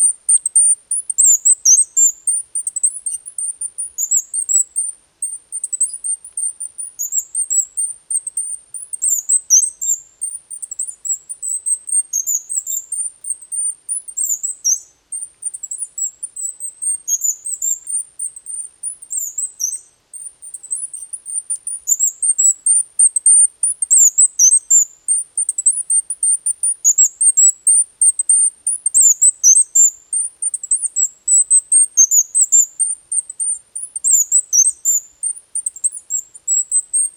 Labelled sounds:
Olive Finch (Arremon castaneiceps)
- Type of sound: song